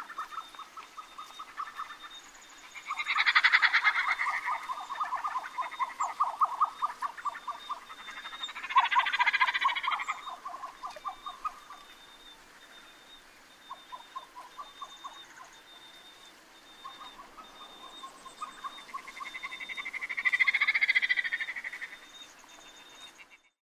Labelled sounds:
Piping Hornbill (Bycanistes fistulator)
- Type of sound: call
- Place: Brenu beach road, Ghana
- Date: 2022-03-27 17:00